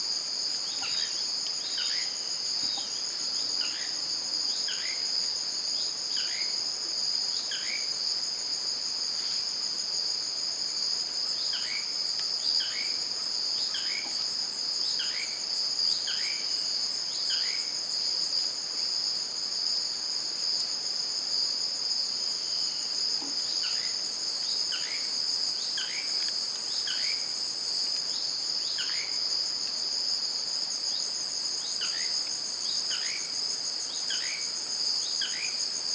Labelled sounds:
Snow-capped Manakin (Lepidothrix nattereri)
- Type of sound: song
- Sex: male
- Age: adult
- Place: Linha C-1, Porto Velho-Humaità road, Rondônia, Brazil
- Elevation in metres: 90
- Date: 2023-08-06 16:46
- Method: in the hand